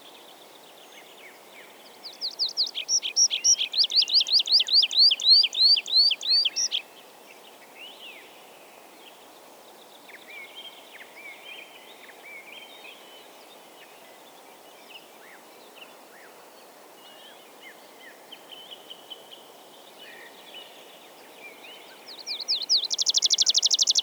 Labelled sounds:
Tree Pipit (Anthus trivialis)
- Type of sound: song